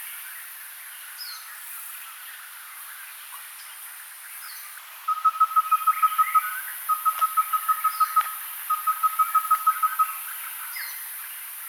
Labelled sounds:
Yellow-throated Tinkerbird (Pogoniulus subsulphureus)
- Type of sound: song
- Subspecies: flavimentum
- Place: Bujenje, Bulisa, Western Region, Uganda
- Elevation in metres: 800
- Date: 2018-07-30 10:30
- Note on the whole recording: Single individual about 7 meters high in medium sized tree. This individual is different from XC432507 and XC432508. It is about 500 meters further east along the trail from XC432508 and one and one-half kilometers from XC432507. I am submitting three recordings for possible interest in three different individuals in the same area at the same time